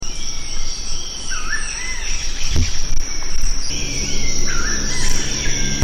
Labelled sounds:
Waved Woodpecker (Celeus undatus)
- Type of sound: song
- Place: Presidente Figueiredo, Amazonas, Brazil
- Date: 2010-07-22 07:00